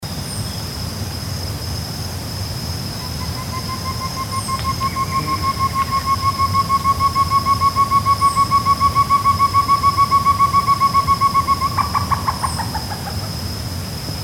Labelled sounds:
Short-tailed Antthrush (Chamaeza campanisona)
- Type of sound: song
- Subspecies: campanisona
- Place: Misiones: Macuco Trail, PN Cataratas del Iguazú, Argentina
- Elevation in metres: 188
- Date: 2019-01-19 08:06